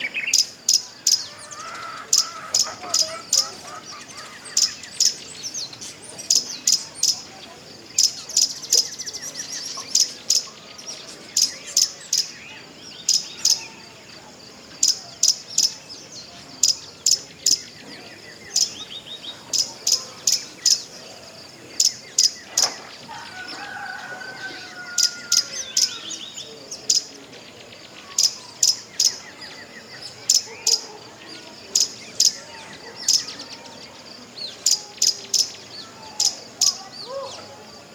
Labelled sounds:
Winding Cisticola (Cisticola marginatus)
- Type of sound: song
- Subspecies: nyansae
- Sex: male
- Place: Mbita, Homa Bay County, Kenya
- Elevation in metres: 1200
- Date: 2020-03-06 11:00